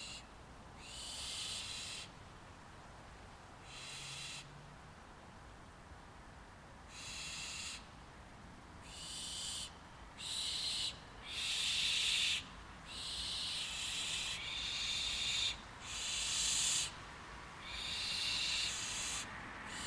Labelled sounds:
Western Barn Owl (Tyto alba)